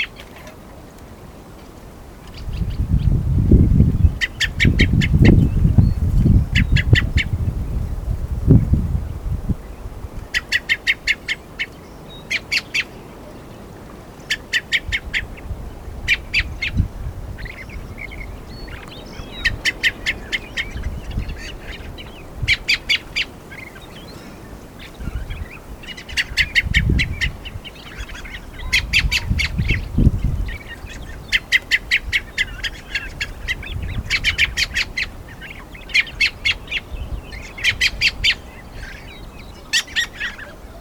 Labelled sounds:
Dusky Thrush (Turdus eunomus)